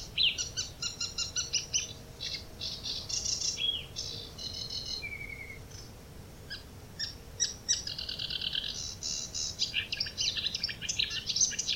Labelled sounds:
Marsh Warbler (Acrocephalus palustris)
- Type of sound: song